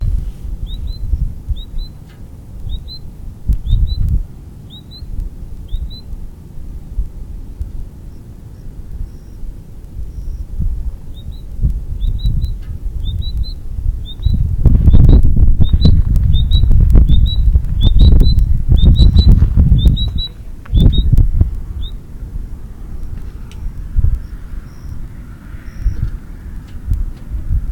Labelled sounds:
Gray's Lark (Ammomanopsis grayi)
- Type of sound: song
- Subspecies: grayi
- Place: National West Coast Tourist Recreational Area, Erongo, Namibia
- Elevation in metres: 10
- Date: 2011-03-18 19:00